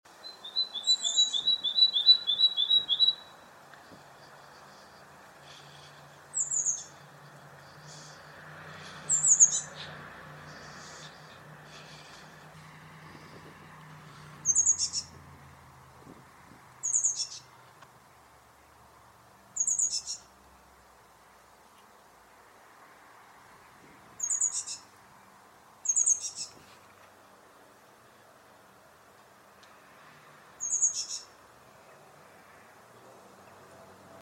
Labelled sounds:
Great Tit (Parus major)
- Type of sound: song
- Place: Brederolaan, Eindhoven, Noord-Brabant, Netherlands
- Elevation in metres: 20
- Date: 2022-04-19 11:18